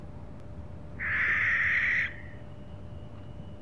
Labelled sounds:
Western Barn Owl (Tyto alba)
- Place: Great Britain (near Beaulieu), Hampshire, England, United Kingdom
- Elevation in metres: 0
- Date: 2021-06-03 23:00
- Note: Little Owls are resident from this barn and I assumed this call was a female or young bird begging. However, I know believe that it may be a Barn Owl. Can anyone confirm?